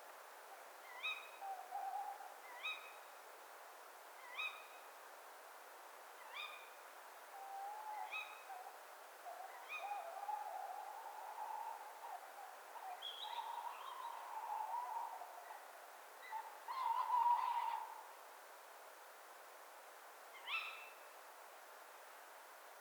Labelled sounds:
Tawny Owl (Strix aluco)